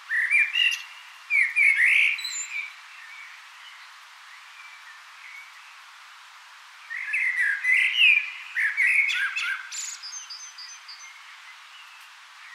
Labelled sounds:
Common Blackbird (Turdus merula)
- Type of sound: song